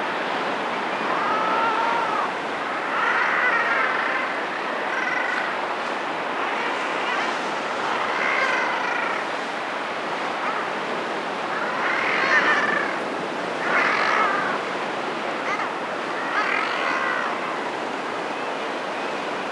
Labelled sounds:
Thick-billed Murre (Uria lomvia)